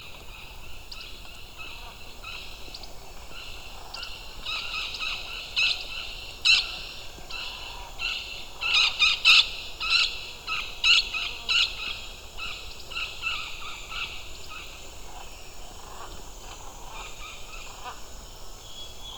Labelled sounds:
Blue-headed Parrot (Pionus menstruus)
- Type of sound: flight call
- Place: Presidente Figueiredo area, Amazonas, Brazil
- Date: 2006-07-18 10:30
- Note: ID certainty 70%. (Archiv. tape 392 side A track 14 seq. A)